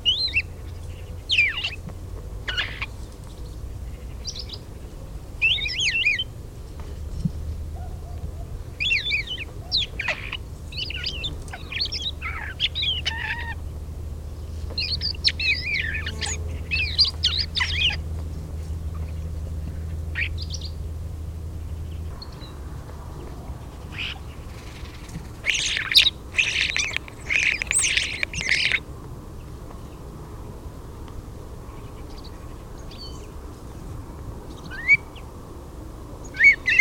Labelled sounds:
Common Starling (Sturnus vulgaris)
- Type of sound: song